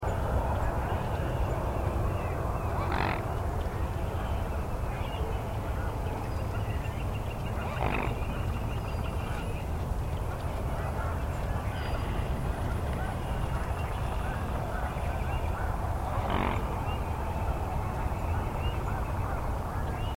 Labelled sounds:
Mute Swan (Cygnus olor)
- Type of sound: call
- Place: Dividing Creek, NJ, United States
- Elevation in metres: 0
- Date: 2010-03-21